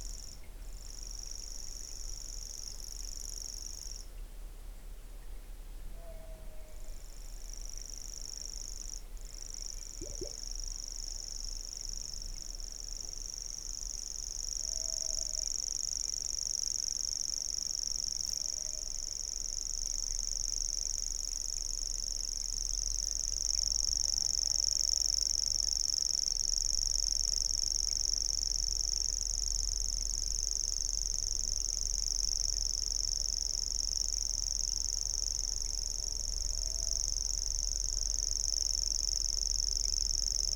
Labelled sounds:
Common Grasshopper Warbler (Locustella naevia)
- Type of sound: song